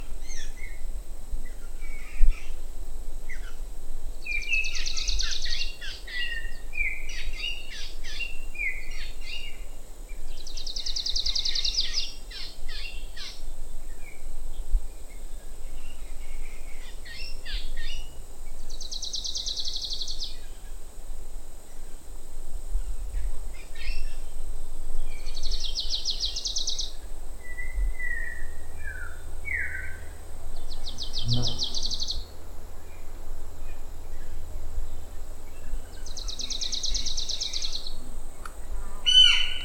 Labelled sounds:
Grace's Warbler (Setophaga graciae)
- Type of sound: song
- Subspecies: remota
- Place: Lagos de Montebello, Chiapas, Mexico
- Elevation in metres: 1600
- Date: 2007-06-15 10:30